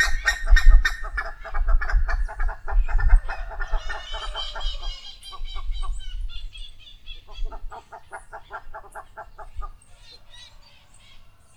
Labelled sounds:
Buff-necked Ibis (Theristicus caudatus)